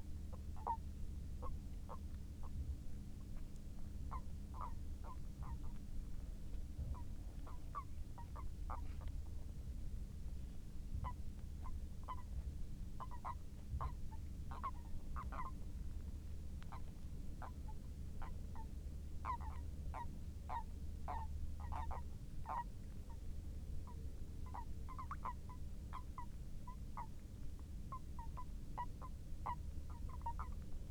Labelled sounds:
Common Toad (Bufo bufo)
- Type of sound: advertisement call